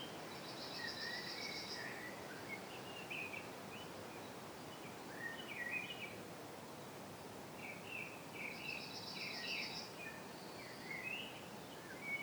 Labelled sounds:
Common Blackbird (Turdus merula)
- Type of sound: song